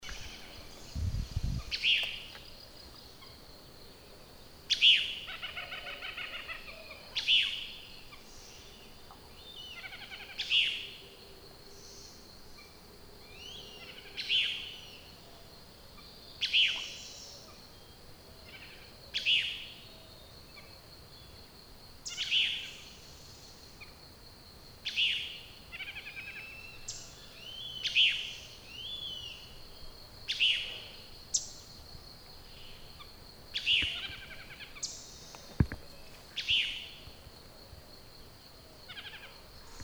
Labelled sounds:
Cassin's Kingbird (Tyrannus vociferans)
- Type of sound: call
- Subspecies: vociferans
- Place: Las Cienegas National Conservation Area (Empire Gulch), Pima County, Arizona, United States
- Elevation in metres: 1400
- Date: 2011-08-19 09:02